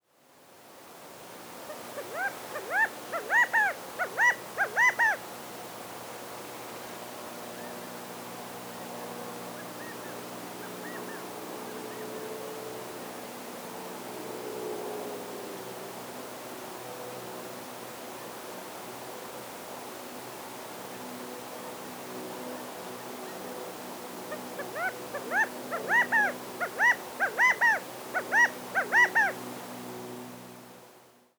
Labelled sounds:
California Quail (Callipepla californica)
- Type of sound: call
- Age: adult
- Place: Mahuida - Sendero Guayacan, Chile
- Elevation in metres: 1000
- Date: 2024-04-08 09:30
- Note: ZOOM0005 - Codorniz californiana 2.wav